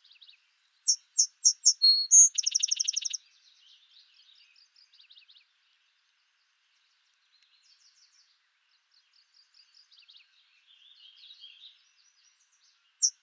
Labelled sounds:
Song Sparrow (Melospiza melodia)
- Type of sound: song